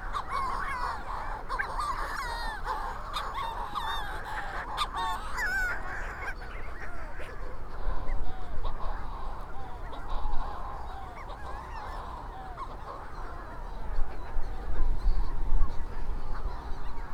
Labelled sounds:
Manx Shearwater (Puffinus puffinus)